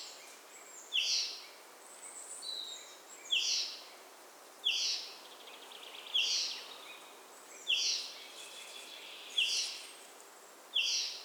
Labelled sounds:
Common Chaffinch (Fringilla coelebs)
- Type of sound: call